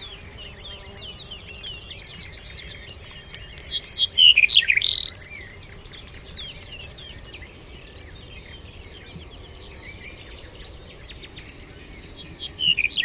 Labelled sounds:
Black-headed Bunting (Emberiza melanocephala)
- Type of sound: song